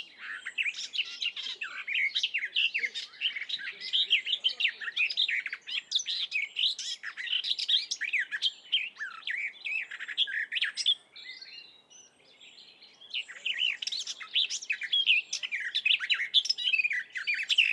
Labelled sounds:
Garden Warbler (Sylvia borin)
- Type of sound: song